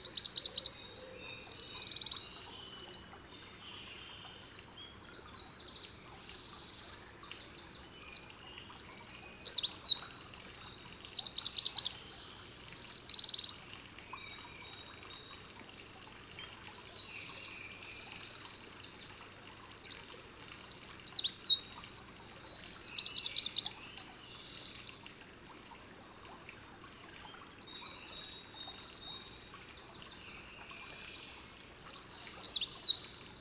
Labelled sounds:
Eurasian Wren (Troglodytes troglodytes)
- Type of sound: song